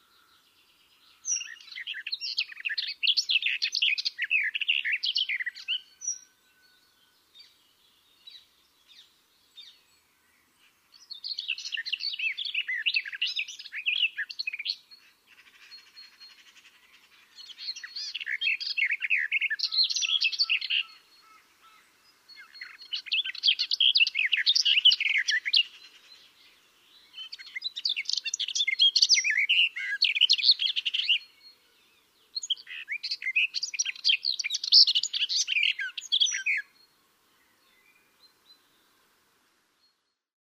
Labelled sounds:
Garden Warbler (Sylvia borin)
- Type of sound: song